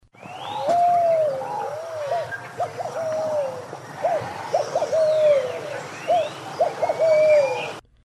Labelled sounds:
Red-billed Pigeon (Patagioenas flavirostris)
- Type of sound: song
- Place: Momotombo, Nicaragua
- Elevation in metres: 0